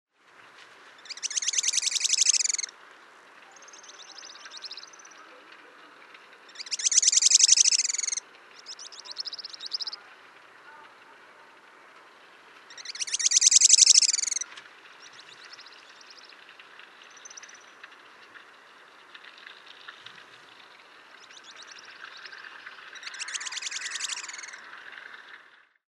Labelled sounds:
Sharp-billed Canastero (Asthenes pyrrholeuca)
- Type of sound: song
- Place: Embalse El Yeso, Región Metropolitana, Chile
- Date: 2018-11-29 14:00